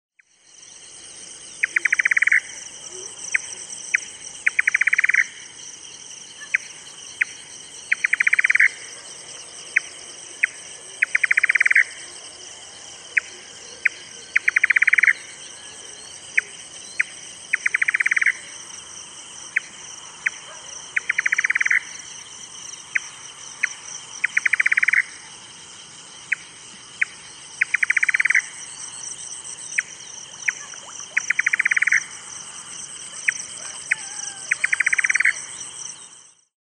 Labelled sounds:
Indian Nightjar (Caprimulgus asiaticus)
- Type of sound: song
- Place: Bundala Ramsar Wetland, Sri Lanka
- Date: 2016-03-27 5:30